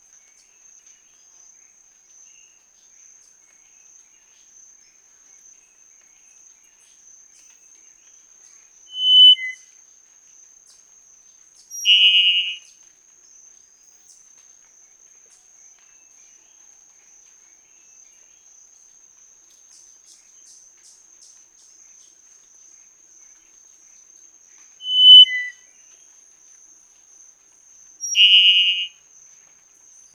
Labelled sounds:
Varied Solitaire (Myadestes coloratus)
- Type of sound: song